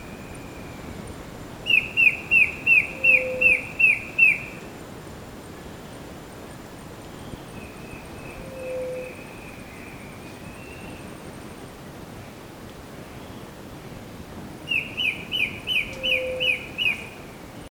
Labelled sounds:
Black-headed Antbird (Percnostola rufifrons)
- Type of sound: song